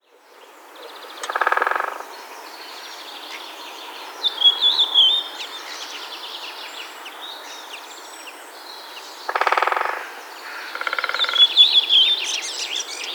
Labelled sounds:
Great Spotted Woodpecker (Dendrocopos major)
- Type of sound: drumming
- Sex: female, male
- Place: Levanger, Nord-Trøndelag, Norway
- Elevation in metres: 60
- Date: 2015-04-17 06:00
- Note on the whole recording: pair in a "duet"